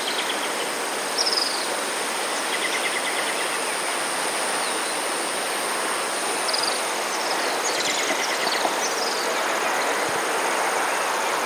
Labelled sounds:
Little Swift (Apus affinis)
- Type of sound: song